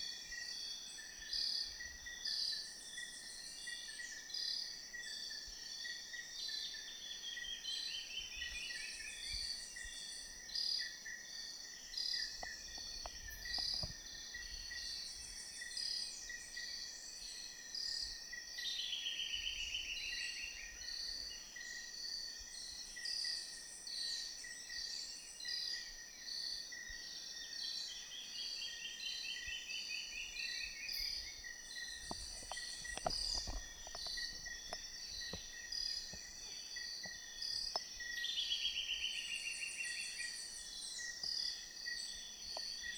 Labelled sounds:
Lesser Woodcreeper (Xiphorhynchus fuscus)
- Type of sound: call